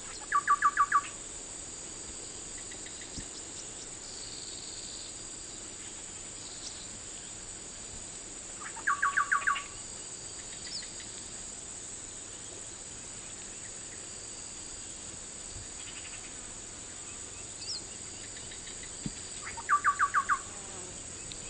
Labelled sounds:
Bold-striped Tit-Babbler (Mixornis bornensis)
- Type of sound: call, song
- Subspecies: bornensis
- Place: Kecamatan Selat, Kabupaten Kapuas, Kalimantan Tengah, Indonesia
- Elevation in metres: 0
- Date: 2015-04-13 13:30